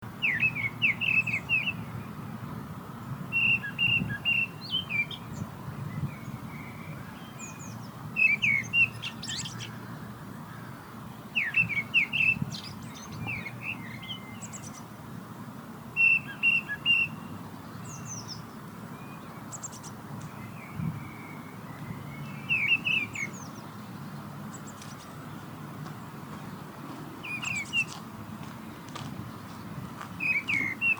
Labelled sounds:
Song Thrush (Turdus philomelos)
- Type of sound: song
- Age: adult
- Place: Great Britain (near Harrow), Greater London, England, United Kingdom
- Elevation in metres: 60
- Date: 2021-03-31 11:00